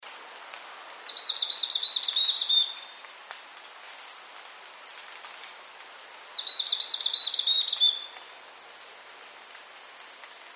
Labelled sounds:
Ferruginous-backed Antbird (Myrmoderus ferrugineus)
- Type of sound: song
- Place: Zuid-Para, Para, Suriname
- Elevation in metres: 20
- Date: 2017-11-10 13:24